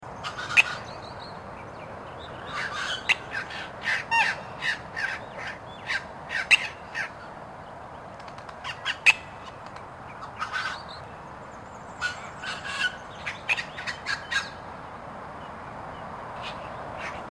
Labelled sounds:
Red Wattlebird (Anthochaera carunculata)
- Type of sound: call
- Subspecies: carunculata
- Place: Royal Park (near Parkville), Victoria, Australia
- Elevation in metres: 40
- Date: 2015-10-02 08:00